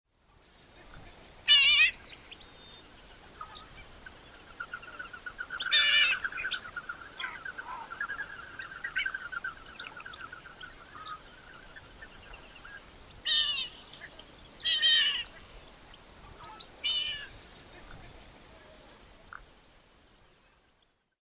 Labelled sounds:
Ringed Teal (Callonetta leucophrys)
- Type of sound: call
- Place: Establecimiento El Dorado (Ruta 1 al sur de Cayastá), Departamento Garay, provincia de Santa Fe, Argentina
- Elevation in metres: 60
- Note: Females (?) in a flock of 10+ couples